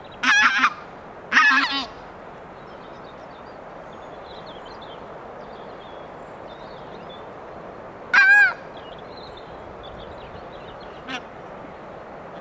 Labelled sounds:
Greater White-fronted Goose (Anser albifrons)
- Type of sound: call
- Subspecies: flavirostris
- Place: Carn Friars Farm, St Mary's, Isles of Scilly, England, United Kingdom
- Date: 2013-03-06 17:13
- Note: Group of 6 birds (all second cal-y spring) foraging in grassy field: same as XC118578, XC123890 and XC123891. These birds were flushed by a dog walker and having returned to same field, they became rather vocal, though bouts of calls were rather sporadic and not sustained. Recording unedited other than to remove long periods of silence. The rather loud 'rushing' sound in the background is a combination of wind and sea